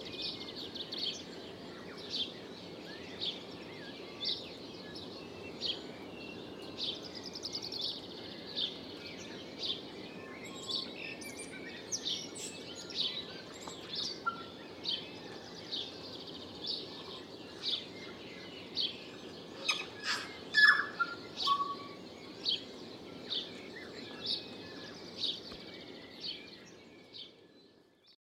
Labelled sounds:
Tui (Prosthemadera novaeseelandiae)
- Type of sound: song